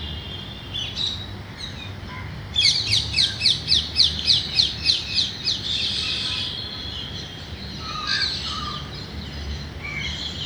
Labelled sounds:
Rose-ringed Parakeet (Psittacula krameri)
- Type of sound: call